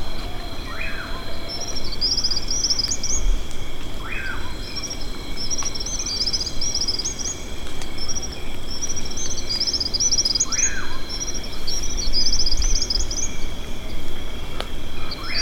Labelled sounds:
Tropical Kingbird (Tyrannus melancholicus)
- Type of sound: dawn song